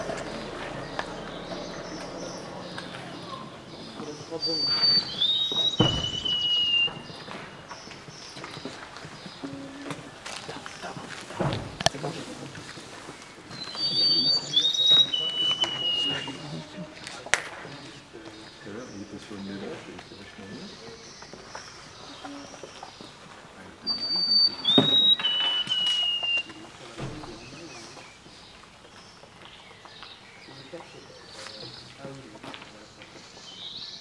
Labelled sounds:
White-throated Sparrow (Zonotrichia albicollis)
- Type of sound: song
- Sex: male
- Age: adult
- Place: Arrondissement de Saint-Claude (near Les Bouchoux), Jura, Bourgogne-Franche-Comté, France
- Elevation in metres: 950
- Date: 2022-06-06 07:30